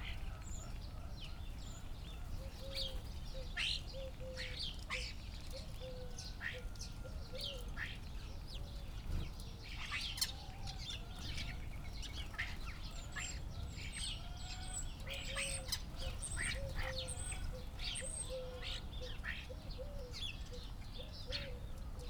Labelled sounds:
Common Starling (Sturnus vulgaris)
- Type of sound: call